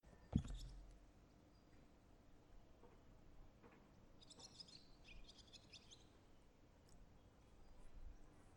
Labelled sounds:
Barn Swallow (Hirundo rustica)
- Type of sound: call
- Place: Kolwezi, Kolwezi, Katanga, Congo (Democratic Republic)
- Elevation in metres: 1500
- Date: 2017-11-28 09:00
- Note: Perched on power line, chattering and preening. Rural/residential area with scrub remnants and some gardens